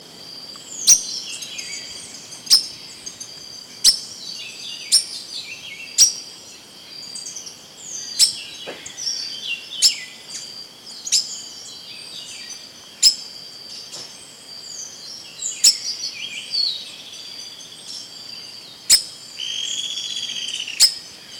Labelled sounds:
Silver-beaked Tanager (Ramphocelus carbo)
- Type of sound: call
- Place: Campamento La Trampa, Tachira 1000 -, Venezuela
- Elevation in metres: 1300
- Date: 2000-08-02 09:00